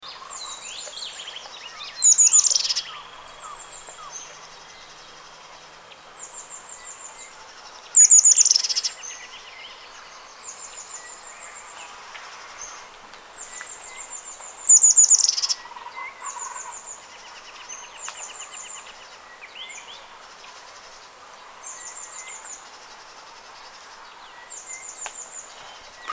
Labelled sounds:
Bridled Titmouse (Baeolophus wollweberi)
- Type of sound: song
- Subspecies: wollweberi
- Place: NE slope Volcan de Fuego, Jalisco, Mexico
- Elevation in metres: 1800
- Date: 2015-04-06 08:25